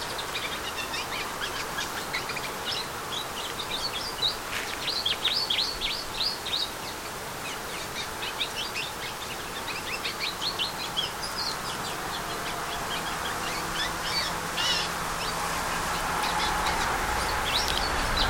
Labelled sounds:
Hawaii Amakihi (Chlorodrepanis virens)
- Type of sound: subsong